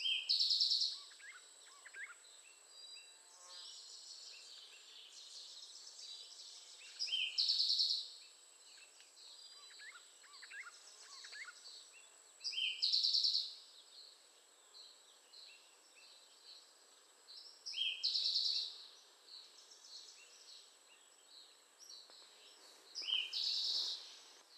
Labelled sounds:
Spotted Wren (Campylorhynchus gularis)